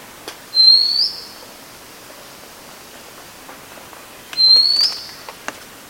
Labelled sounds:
Spot-throat (Modulatrix stictigula)
- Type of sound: call
- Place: Dibililo camp, Mafwemiro forest, Mpwapwa, Dodoma Region, Tanzania
- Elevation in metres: 1972
- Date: 2019-06-23 06:38